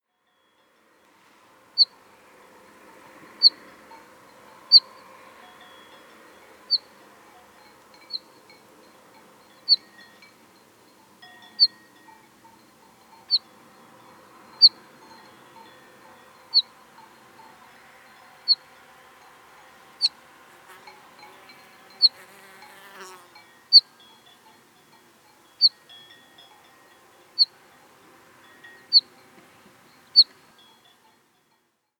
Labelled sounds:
Northern Wheatear (Oenanthe oenanthe)
- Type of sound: alarm call
- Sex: female
- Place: Branchetto, Lessinia, Verona, Veneto, Italy
- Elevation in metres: 1500
- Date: 2015-06-26 18:00